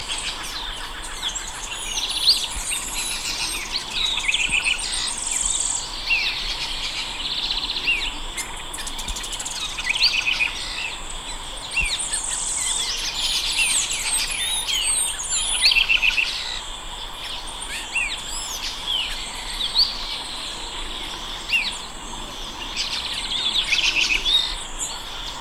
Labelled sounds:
Thick-billed Euphonia (Euphonia laniirostris)
- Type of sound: song
- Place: Guataparo area, Carabobo 500 -, Venezuela
- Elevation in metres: 800
- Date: 1995-04-23 09:30